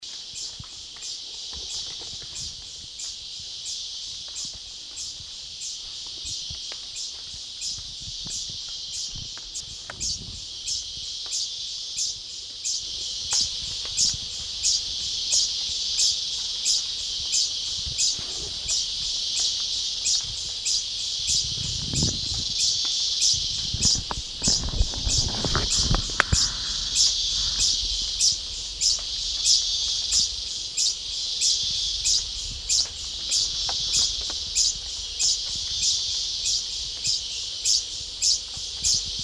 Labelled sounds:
Long-billed Hermit (Phaethornis longirostris)
- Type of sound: song
- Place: La Selva Biological Station, Sarapiqui, Heredia, Costa Rica
- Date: 2010-07-13 7:37